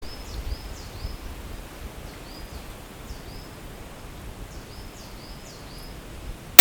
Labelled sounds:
Coal Tit (Periparus ater)
- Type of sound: song
- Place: Montecopiolo (near Lago Villagrande), Provincia di Pesaro e Urbino, Marche, Italy
- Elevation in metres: 1000
- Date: 2017-07-24 12:30
- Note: in the wood